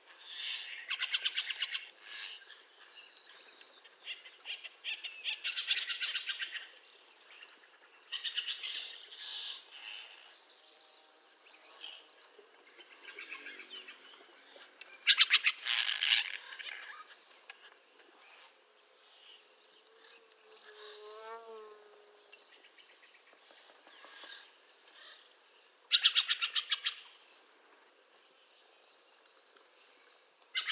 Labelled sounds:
Steller's Jay (Cyanocitta stelleri)
- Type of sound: call